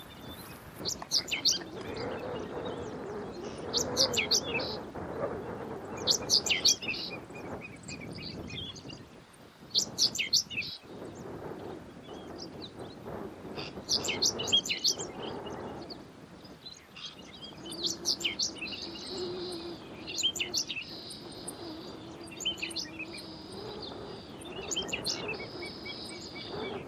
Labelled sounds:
Correndera Pipit (Anthus correndera)
- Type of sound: flight call, song
- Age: adult
- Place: Mostardas, Rio Grande do Sul, Brazil
- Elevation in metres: 10
- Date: 2021-11-09 16:03